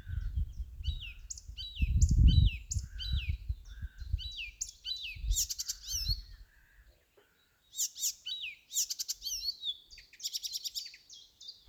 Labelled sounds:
Icterine Warbler (Hippolais icterina)
- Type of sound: song